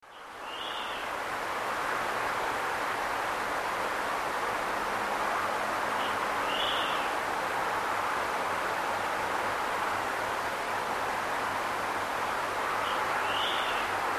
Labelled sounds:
Water Rail (Rallus aquaticus)
- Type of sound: song
- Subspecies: aquaticus
- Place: Burpham, Guildford, Surrey, United Kingdom
- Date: 2003-07-06 01:00